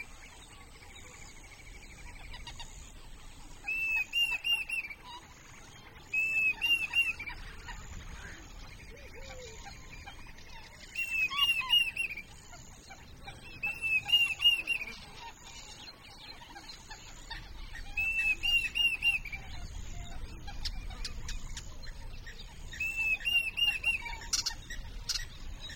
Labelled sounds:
Diederik Cuckoo (Chrysococcyx caprius)
- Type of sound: song